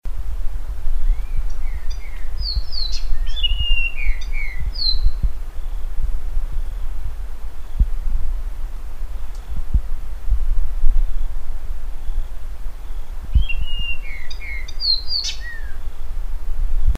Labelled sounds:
Mountain Yellow Warbler (Iduna similis)
- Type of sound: song
- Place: Mount Kenya, Kenya
- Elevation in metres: 2500
- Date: 2010-07-06